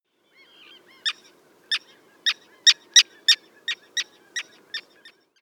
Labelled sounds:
Common Tern (Sterna hirundo)
- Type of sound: alarm call, call, flight call
- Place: Skjelsviksjøen, Bindal Municipality, Nordland, Norway
- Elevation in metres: 0
- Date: 2021-06-03 19:00